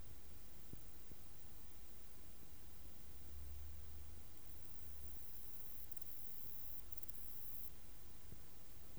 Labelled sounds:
Blackish Meadow Katydid (Conocephalus semivittatus)
- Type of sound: calling song
- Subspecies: semivittatus
- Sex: male
- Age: adult
- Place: New South Wales, Sydney, Australia
- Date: 1983-02-05 19:00
- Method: studio recording
- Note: Filename: cose8220_125.wav; light: position-detection lamp?; tape no.: R83-1; freisitzend, Mikroentfernung 8 cm; im Hintergrund CH4169 (Conocephalus albescens) singend (alternierend)